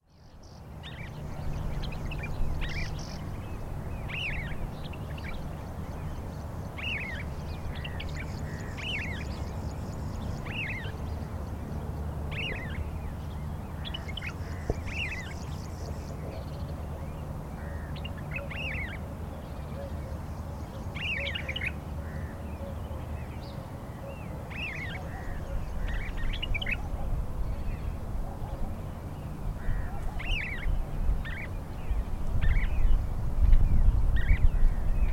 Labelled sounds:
Grey Hypocolius (Hypocolius ampelinus)
- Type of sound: call
- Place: Lulu Island, Abu Dhabi, United Arab Emirates
- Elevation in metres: 0
- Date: 2015-02-13 08:00
- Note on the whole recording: Single bird close in Salvadora - others distant